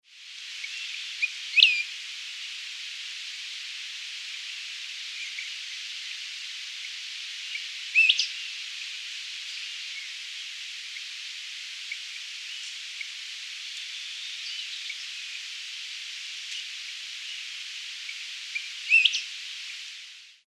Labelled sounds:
Fire-eyed Diucon (Pyrope pyrope)
- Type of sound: song
- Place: Termas de Chillan, VIII Region, Chile
- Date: 2005-11-18